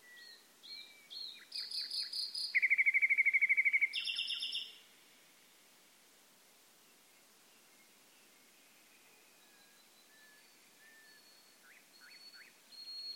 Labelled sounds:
Common Nightingale (Luscinia megarhynchos)
- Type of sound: song